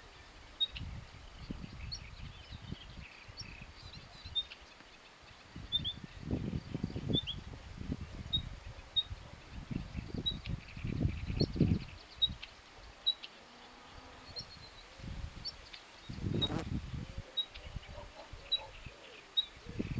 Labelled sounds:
Bluethroat (Luscinia svecica)